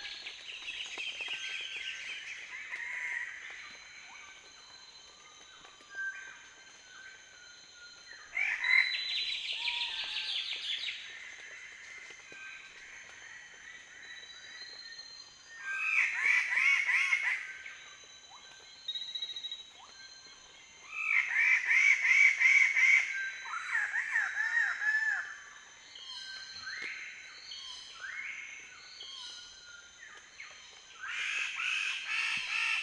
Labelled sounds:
Standardwing (Semioptera wallacii)
- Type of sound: song